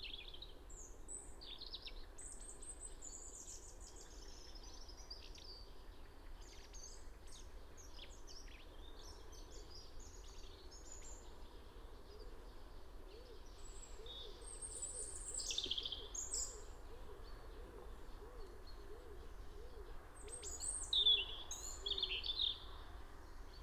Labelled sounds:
European Robin (Erithacus rubecula)
- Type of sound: song